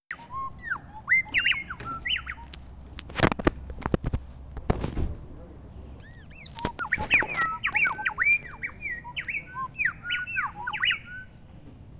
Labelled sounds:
Whiskered Wren (Pheugopedius mystacalis)
- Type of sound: song
- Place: San Antonio De Los Altos (near Parroquia Macarao), Municipio Los Salias, Miranda, Venezuela
- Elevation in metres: 1600
- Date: 2023-12-14 10:00